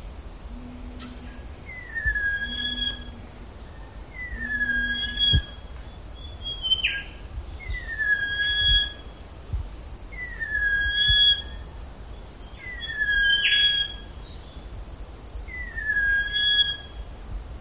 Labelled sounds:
Southern Shrikebill (Clytorhynchus pachycephaloides)
- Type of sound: song